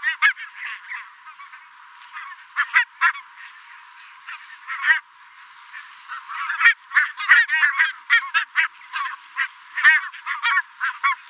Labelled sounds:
Barnacle Goose (Branta leucopsis)
- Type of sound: call